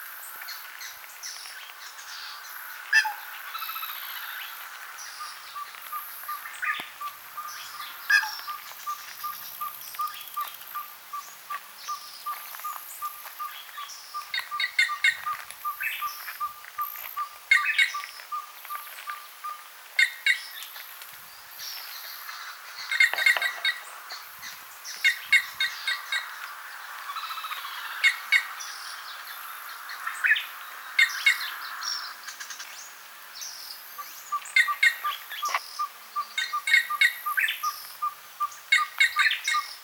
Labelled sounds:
White-naped Jay (Cyanocorax cyanopogon)
- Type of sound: call
- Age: adult
- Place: Parnamirim, Pernambuco, Brazil
- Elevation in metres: 420
- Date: 2022-03-20 14:00